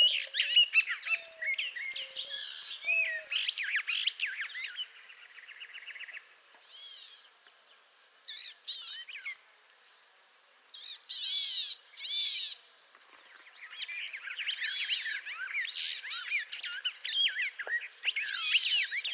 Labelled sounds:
Blue-grey Gnatcatcher (Polioptila caerulea)